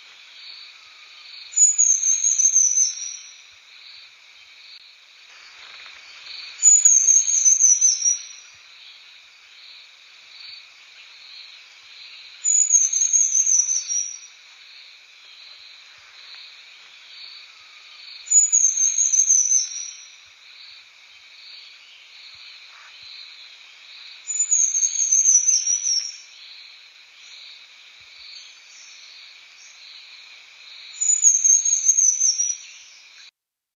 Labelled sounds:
Nepal Cupwing (Pnoepyga immaculata)
- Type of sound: song